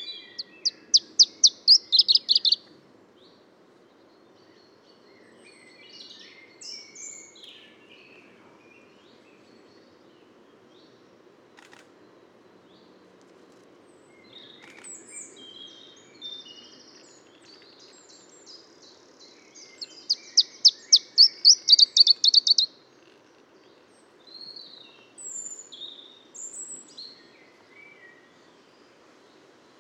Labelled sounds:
Iberian Chiffchaff (Phylloscopus ibericus)
- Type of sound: song